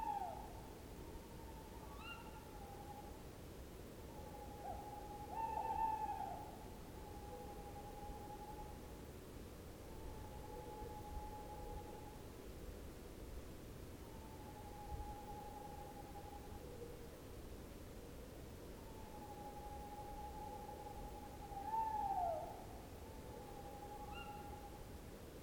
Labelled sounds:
Tawny Owl (Strix aluco)